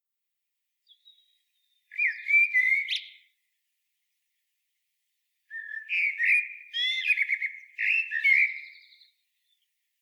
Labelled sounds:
Common Blackbird (Turdus merula)
- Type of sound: song
- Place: Essen-Werden, Ruhrgebiet, Nordrhein-Westfalen, Germany
- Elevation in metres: 60
- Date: 2017-03-26 05:24